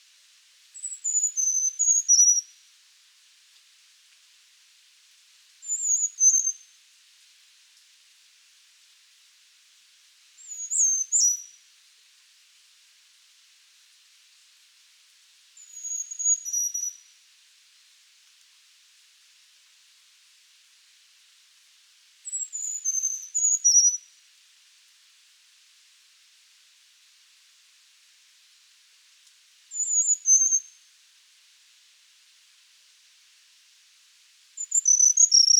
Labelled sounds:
Small Niltava (Niltava macgrigoriae)
- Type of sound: song